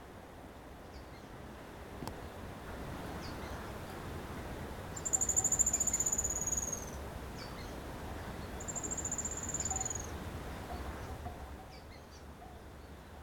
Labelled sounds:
White-barred Piculet (Picumnus cirratus)
- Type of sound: song
- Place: Victoria, Entre Ríos, Argentina
- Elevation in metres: 10
- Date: 2021-09-05 15:30
- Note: Islas en frente a Rosario. Observación de dos individuos